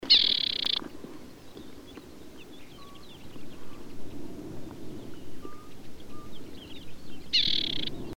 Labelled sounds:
Asian Desert Warbler (Curruca nana)
- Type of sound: call
- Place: Shygan, Kazakhstan
- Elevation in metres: 886
- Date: 2011-05-29 06:37